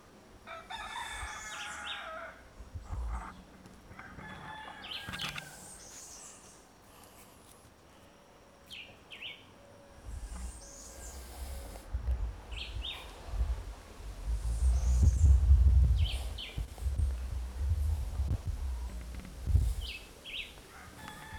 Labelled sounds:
Black-whiskered Vireo (Vireo altiloquus)
- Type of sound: song
- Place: Windwardside, Saba, Netherlands
- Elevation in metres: 420
- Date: 2013-02-26 07:30
- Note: Bird singing near the start of lower entrance to trail of Mt Scenery, which is off the main rd just northwest of the Trail Shop on west side of Windwardside. Very poor quality, yet most lengthy cut of I have of this individual, heard singing here on different days. Dense/tall canopy, profuse understory, somewhat dry